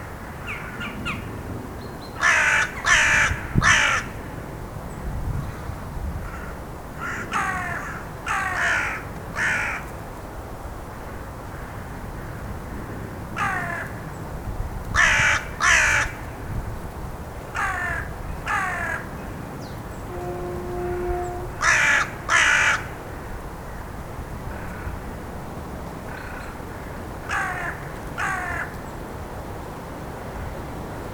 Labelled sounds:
Hooded Crow (Corvus cornix)
- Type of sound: call